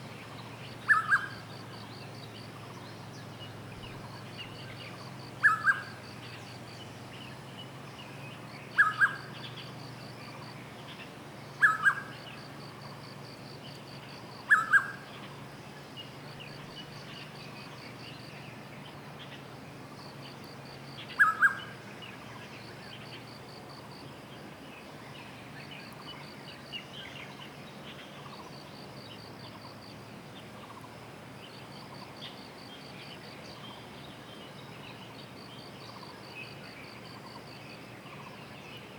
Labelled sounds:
Black-necklaced Scimitar Babbler (Erythrogenys erythrocnemis)
- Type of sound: song
- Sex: male
- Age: adult
- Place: Shanshang District, Tainan City, Taiwan
- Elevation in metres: 40
- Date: 2021-03-06 07:57
- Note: Typical 2-noted song between 1,000-2,500Hz